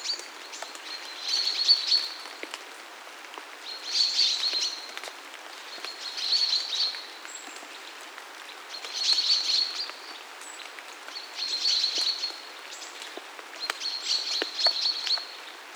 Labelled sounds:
Common Chaffinch (Fringilla coelebs)
- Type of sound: alarm call